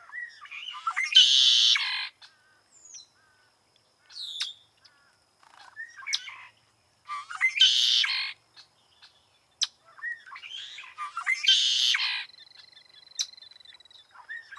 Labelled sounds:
Red-winged Blackbird (Agelaius phoeniceus)